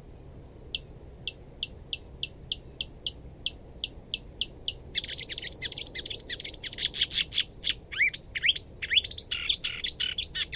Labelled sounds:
Marsh Warbler (Acrocephalus palustris)
- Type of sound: song